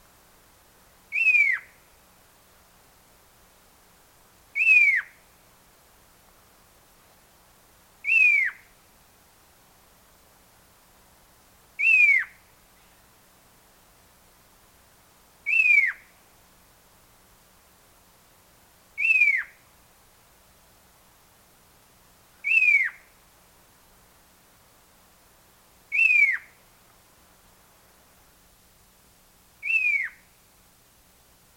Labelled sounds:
Ocellated Tapaculo (Acropternis orthonyx)